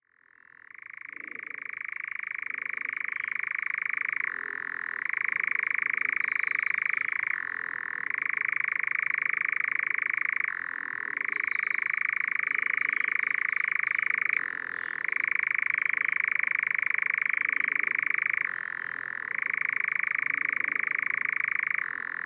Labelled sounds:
European Nightjar (Caprimulgus europaeus)
- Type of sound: song
- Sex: male
- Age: adult
- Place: Paimpont, la Roncière, France
- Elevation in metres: 180
- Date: 2023-06-19 22:58
- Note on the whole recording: Inside a grove, which will be soon shaved to crop corn to feed milk cows